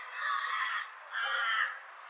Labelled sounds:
Hooded Crow (Corvus cornix)
- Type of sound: call, Moaning call
- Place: Berlin-Kreuzberg, Germany
- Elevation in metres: 40
- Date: 2023-09-26 08:14